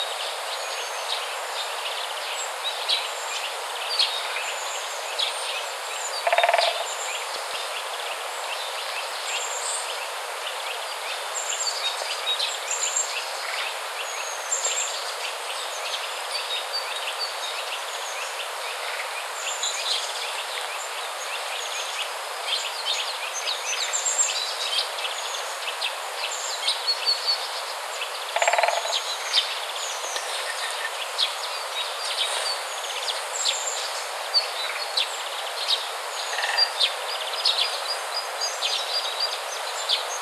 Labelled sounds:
Great Spotted Woodpecker (Dendrocopos major)
- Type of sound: drumming
- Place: Kungsbergsmaden, Botkyrka Municipality, Stockholms län, Sweden
- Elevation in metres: 10
- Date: 2024-02-27 09:30